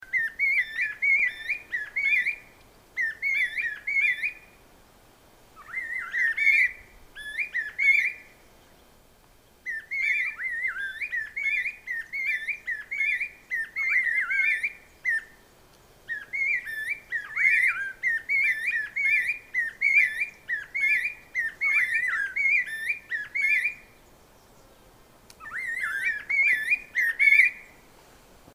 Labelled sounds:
Mount Victoria Babax (Pterorhinus woodi)
- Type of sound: song
- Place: Mount Victoria, Myanmar
- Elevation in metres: 2800
- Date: 2011-01-15 08:00